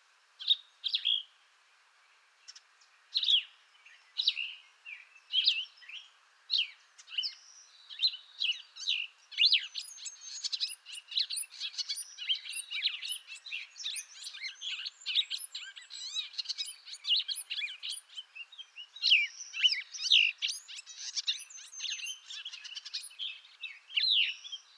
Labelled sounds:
Plumbeous Vireo (Vireo plumbeus)